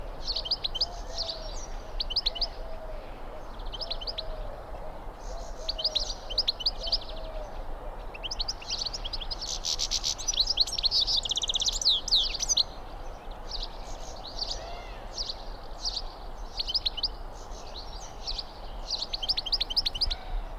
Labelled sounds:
European Goldfinch (Carduelis carduelis)
- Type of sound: call, song
- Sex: male
- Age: adult
- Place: Hawkinge, Kent, England, United Kingdom
- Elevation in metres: 160
- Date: 2022-05-15 07:00